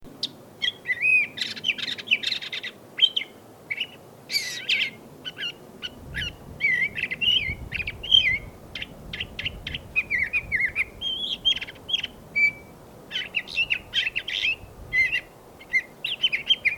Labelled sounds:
Crissal Thrasher (Toxostoma crissale)
- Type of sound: song
- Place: Prescott National Forest (near Prescott), Yavapai, Arizona, United States
- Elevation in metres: 1700
- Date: 2014-03-10 14:30